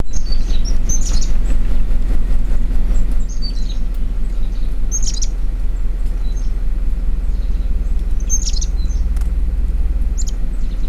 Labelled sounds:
Black-capped Chickadee (Poecile atricapillus)
- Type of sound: call
- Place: Bay de Noc Township (Stonington Peninsula) (near Rapid River), Delta County, Michigan, United States
- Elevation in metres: 190
- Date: 2022-03-10 10:30
- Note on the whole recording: Two cuts made in recording, both for static, one at 3:19 (28 seconds long), the other at the new 3:30 (5 seconds long). Otherwise recording unaltered except for trimming ends. Recording made from inside car with engine off. Flock of about 10 Common Redpolls next to road on exposed grass/weeds (most of ground is still snow-covered) caused me to stop on the side of Route 513T. The Redpolls flew up from the road into trees that line the road and were joined by 4-7 Black-capped Chickadees. The recording suggests the Redpolls became silent and the Black-capped Chickadees became vocal. Temperature about 15 degrees F, sunny, breezy. There was another flock of 200 plus Common Redpolls on this route, but I was unable to make a recording of them